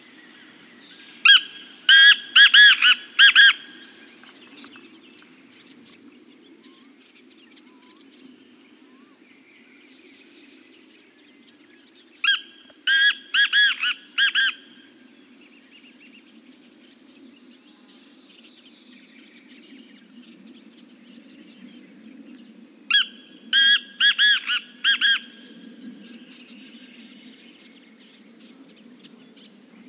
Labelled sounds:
Black Francolin (Francolinus francolinus)
- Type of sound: song
- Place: Kakheti, Georgia
- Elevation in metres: 280
- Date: 2023-05-14 14:00